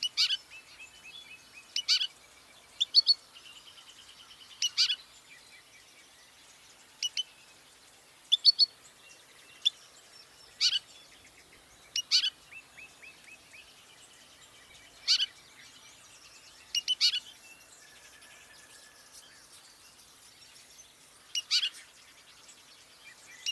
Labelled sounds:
Lawrence's Goldfinch (Spinus lawrencei)